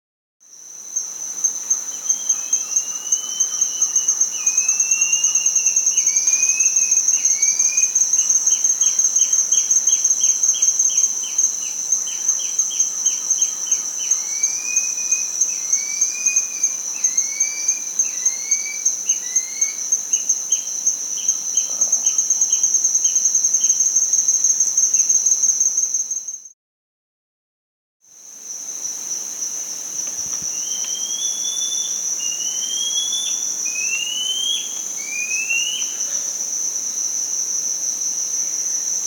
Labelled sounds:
Long-tailed Woodcreeper (Deconychura longicauda)
- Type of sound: song
- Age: adult
- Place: Porto Alegre camp -- Biological Dynamics of Forest Fragments Project, Brazil
- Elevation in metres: 150
- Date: 2018-07-19 06:18